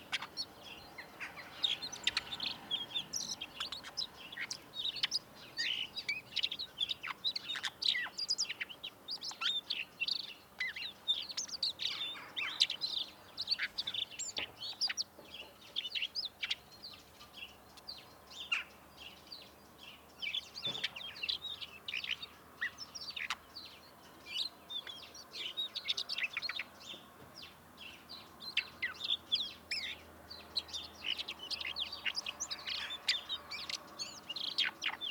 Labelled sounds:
Alpine Accentor (Prunella collaris)
- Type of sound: subsong